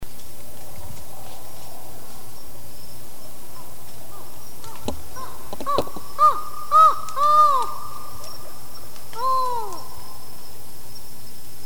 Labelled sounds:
Collared Forest Falcon (Micrastur semitorquatus)
- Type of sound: song
- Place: Playa de Oro Rd, W of Manzanillo, Colima, Mexico
- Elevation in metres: 150
- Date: 2001-02-15 07:00
- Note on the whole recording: Natural dawn song from one of a pair. Not seen while recording, but flew over in response to playback afterwards. There were at least two present... lots of noise from tour group